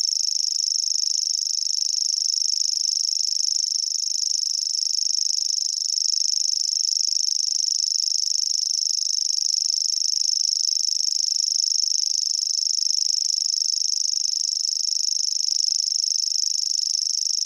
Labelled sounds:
Common Grasshopper Warbler (Locustella naevia)
- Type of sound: song